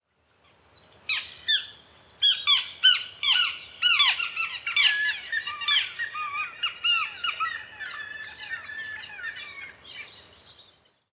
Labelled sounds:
Little Gull (Hydrocoloeus minutus)
- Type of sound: call
- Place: Norum, Robertsfors Ö, Robertsfors Municipality, Västerbottens län, Sweden
- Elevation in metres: 0
- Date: 2022-06-26 06:00